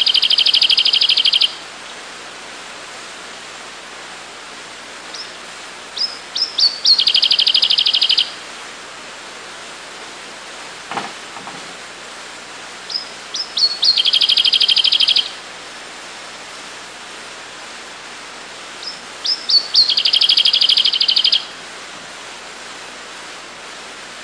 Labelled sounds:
Barratt's Warbler (Bradypterus barratti)
- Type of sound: call